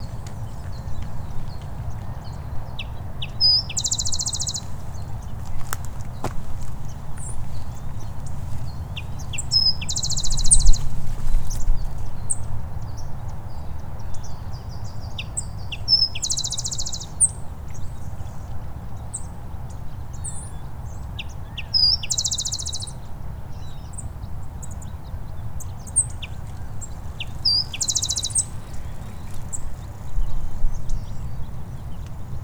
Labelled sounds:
Rufous-winged Sparrow (Peucaea carpalis)
- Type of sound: song
- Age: adult
- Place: Rillito River Loop, Tucson, Pima County, Arizona, United States
- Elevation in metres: 750
- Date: 2022-09-16 09:00
- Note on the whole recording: Trimmed and normalized